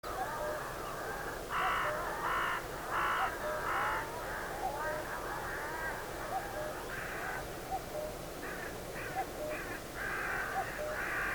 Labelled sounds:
Carrion Crow (Corvus corone)
- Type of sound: call
- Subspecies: orientalis
- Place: Khonuu, Momskiy Natsional'nyy Ulus, Respublika Sakha (Yakutiya), Russian Federation
- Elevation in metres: 200
- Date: 2021-06-07 07:00